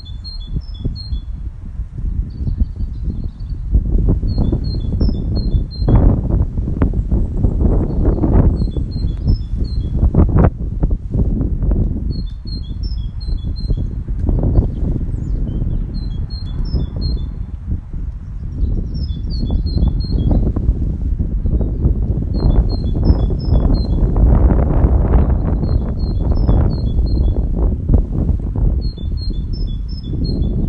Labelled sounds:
Great Tit (Parus major)
- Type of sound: song